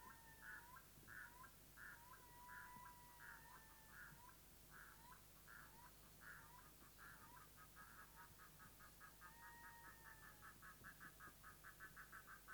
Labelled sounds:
Red-throated Loon (Gavia stellata)
- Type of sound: call